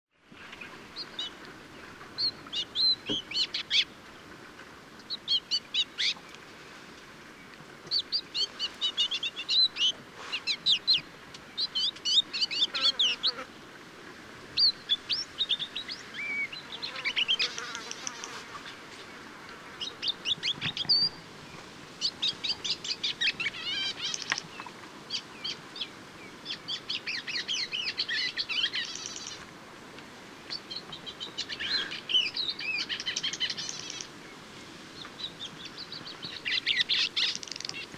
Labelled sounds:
Red-chested Swallow (Hirundo lucida)
- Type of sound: song
- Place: Tendaba, Kiang Central, North Bank Division, Gambia
- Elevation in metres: 10
- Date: 2018-06-21 08:30